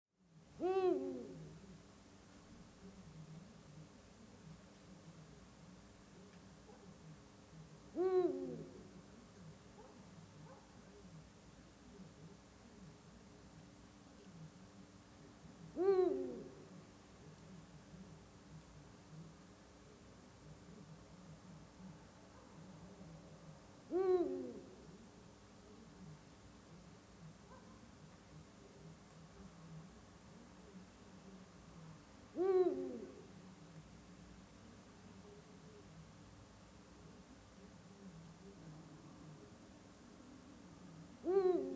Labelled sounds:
Eurasian Eagle-Owl (Bubo bubo)
- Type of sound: song
- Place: Cordes-sur-Ciel, Tarn, Occitanie, France
- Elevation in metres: 280
- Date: 2023-10-18 04:40